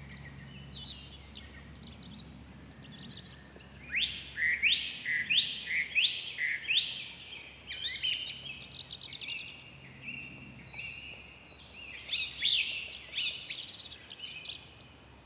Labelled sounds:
Song Thrush (Turdus philomelos)
- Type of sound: song